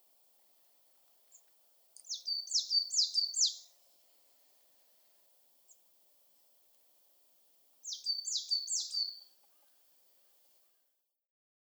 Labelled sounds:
Coal Tit (Periparus ater)
- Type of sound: song